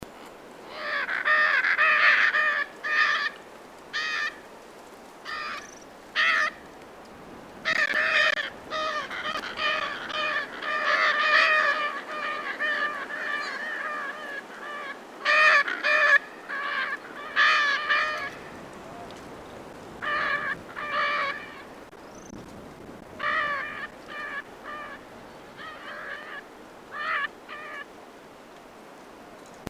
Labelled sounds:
Lear's Macaw (Anodorhynchus leari)
- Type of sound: flight call
- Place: Fazenda Toureiro, Jeremoabo, Bahia, Brazil
- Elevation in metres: 320
- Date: 2001-11-17 15:54